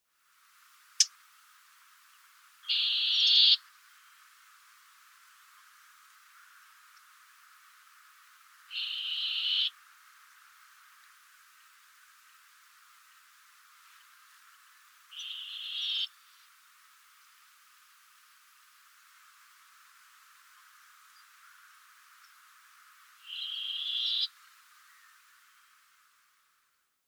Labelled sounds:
Common Whitethroat (Curruca communis)
- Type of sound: alarm call, call
- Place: Buytenpark west, Zoetermeer, ZH, Netherlands
- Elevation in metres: -4
- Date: 2012-08-18 07:40